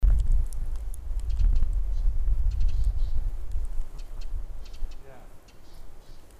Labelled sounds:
Winter Wren (Troglodytes hiemalis)
- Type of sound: call
- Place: Patagonia Lake State Park, AZ, United States
- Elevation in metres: 1200
- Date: 2016-12-19 10:30